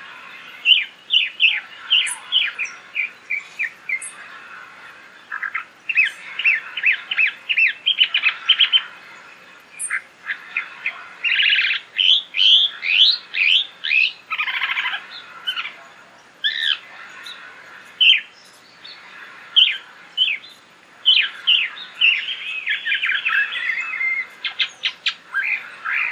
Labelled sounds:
Chalk-browed Mockingbird (Mimus saturninus)
- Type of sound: song